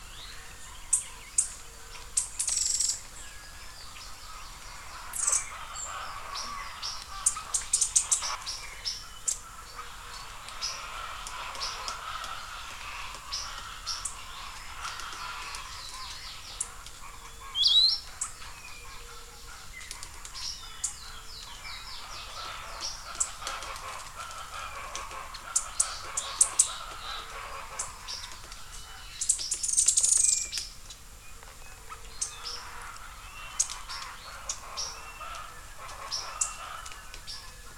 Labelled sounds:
Hooded Tanager (Nemosia pileata)
- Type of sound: call
- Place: Pantanal, Pixaim area, Mato Grosso, Brazil
- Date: 2005-07-30 07:15
- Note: ID certainty 90%. (Archiv. tape 378 side A track 13 seq. C)